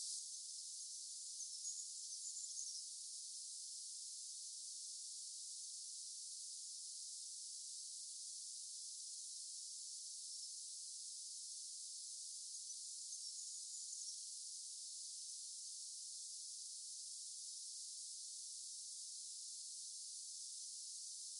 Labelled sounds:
Goldcrest (Regulus regulus)
- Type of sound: song
- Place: Siebentischwald, Augsburg, Bavarian Swabia, Bavaria(katta 1), Germany
- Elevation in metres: 500
- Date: 2016-02-14 07:00